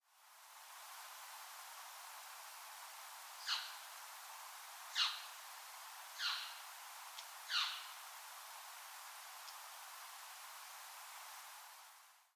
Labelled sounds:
Boreal Owl (Aegolius funereus)
- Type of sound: call
- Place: Robertsfors Ö, Robertsfors Municipality, Västerbottens län, Sweden
- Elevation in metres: 0
- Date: 2019-09-29 02:00
- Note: Recorded during nocmig session